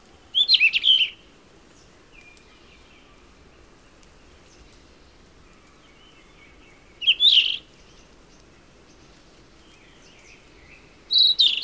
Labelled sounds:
Yellow-rumped Flycatcher (Ficedula zanthopygia)
- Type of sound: song